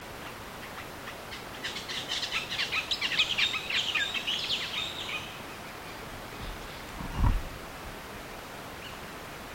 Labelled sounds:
Colombian Mountain Grackle (Macroagelaius subalaris)
- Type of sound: song
- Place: Soatá, Alto Onzaga, Santander, Colombia
- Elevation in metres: 2500
- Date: 2005-10-02 9:00